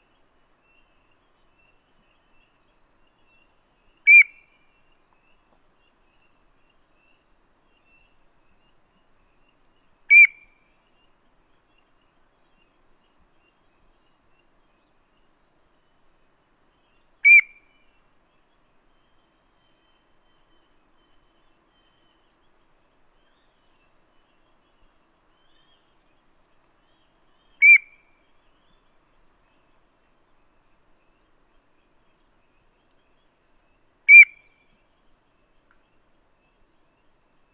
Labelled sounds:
Oxapampa Antpitta (Grallaria centralis)
- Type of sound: song